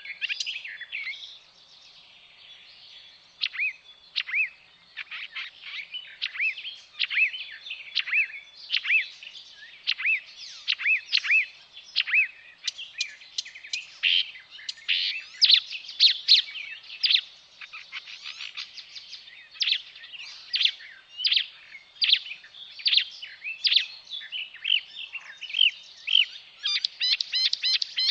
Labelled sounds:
Marsh Warbler (Acrocephalus palustris)
- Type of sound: song